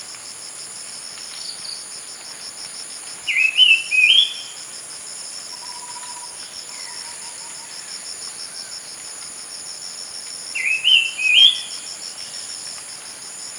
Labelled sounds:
White-chested Babbler (Pellorneum rostratum)
- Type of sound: song